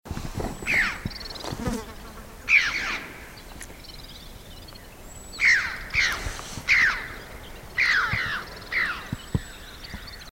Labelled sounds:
Red-billed Chough (Pyrrhocorax pyrrhocorax)
- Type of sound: song
- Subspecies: docilis
- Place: Aladağ, Adana Province, Turkey
- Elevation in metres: 950
- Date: 2011-05-21 06:30